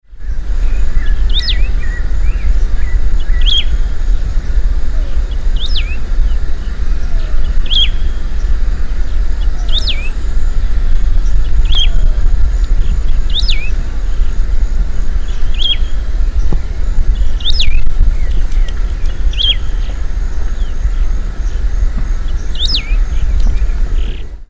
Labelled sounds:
Wedge-tailed Grass Finch (Emberizoides herbicola)
- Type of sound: song
- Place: Airport area of Comandatuba, Una, Bahia, Brazil
- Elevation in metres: 0
- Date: 2009-01-29